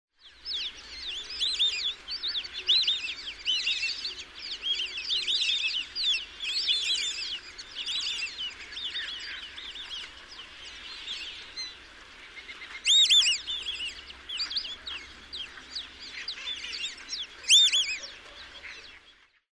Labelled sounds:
White-faced Whistling Duck (Dendrocygna viduata)
- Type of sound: call
- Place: Tsarasaotra park, Antananarivo, Madagascar
- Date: 2012-10-15 08:00